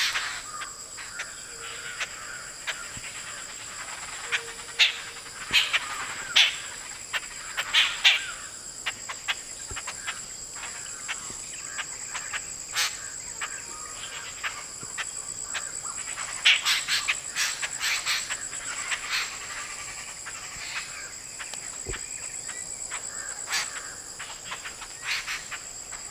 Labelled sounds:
Jungle Babbler (Argya striata)
- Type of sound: call